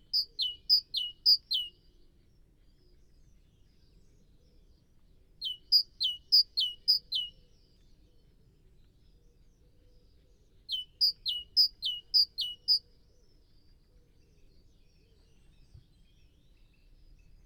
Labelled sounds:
Great Tit (Parus major)
- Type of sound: call